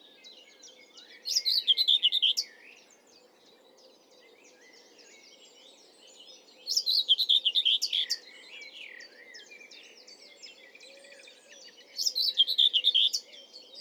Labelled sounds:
Common Whitethroat (Curruca communis)
- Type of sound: song